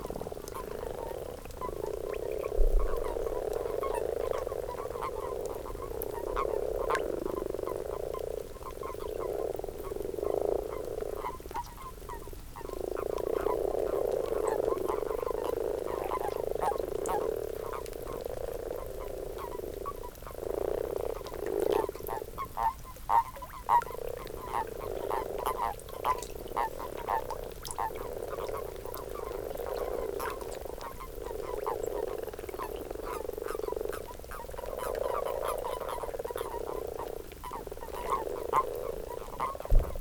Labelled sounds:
Common Frog (Rana temporaria)
- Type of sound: advertisement call